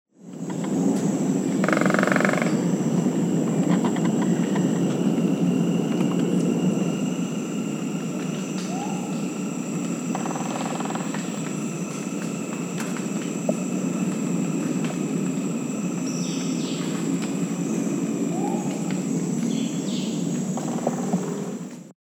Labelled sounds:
Plain-brown Woodcreeper (Dendrocincla fuliginosa)
- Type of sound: call
- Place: MUSA, Manaus, Amazonas, Brazil
- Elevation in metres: 120
- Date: 2017-09-22 07:00